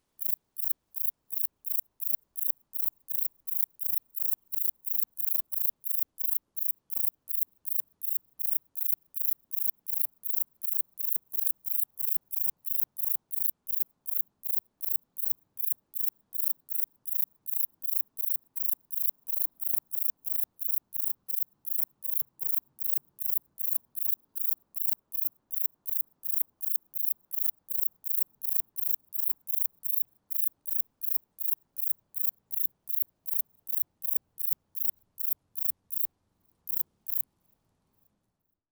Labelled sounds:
Grey Bush-Cricket (Platycleis albopunctata)